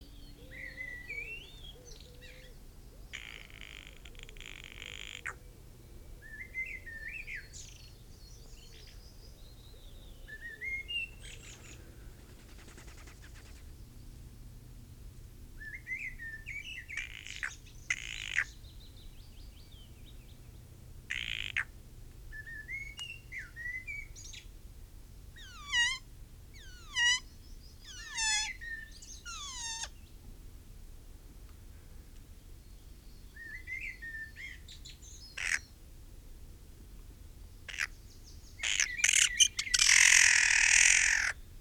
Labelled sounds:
Spotted Nutcracker (Nucifraga caryocatactes)
- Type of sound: song
- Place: Berg en Dal, Groesbeek, Gelderland, Netherlands
- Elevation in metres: 80
- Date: 1978-05-01 06:30
- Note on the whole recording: No editing was applied. The bird was not aware of the microphones (parabolic reflector). Recording distance 7 meters or less. Exceptional date for a Nutcracker on this location! This is the complete recording of the excerpt: xc42398